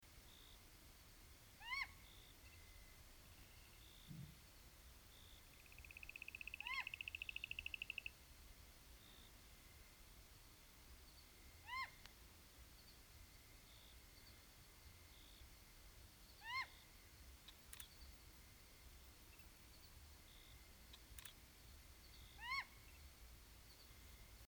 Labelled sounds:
Stygian Owl (Asio stygius)
- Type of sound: call
- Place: Huembo, Amazonas, Peru
- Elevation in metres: 2100
- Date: 2018-01-25 19:10